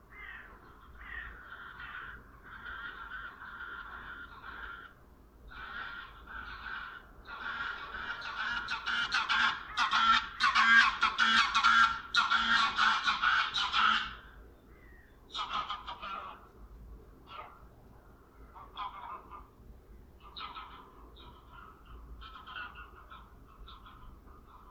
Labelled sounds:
Greylag Goose (Anser anser)
- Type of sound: call, flight call
- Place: Region Hannover (near Uetze), Niedersachsen, Germany
- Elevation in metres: 60
- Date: 2021-01-02 07:35